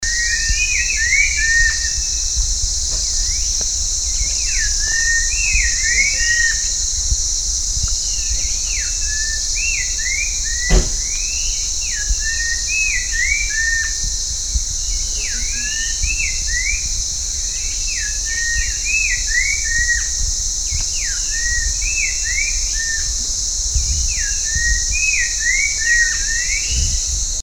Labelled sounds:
Red-faced Liocichla (Liocichla phoenicea)
- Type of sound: song
- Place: Gedu, Chukha, Bhutan
- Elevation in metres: 2000
- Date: 2019-02-21 07:30